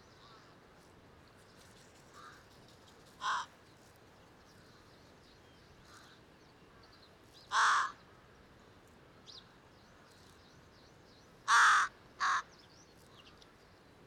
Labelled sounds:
Large-billed Crow (Corvus macrorhynchos)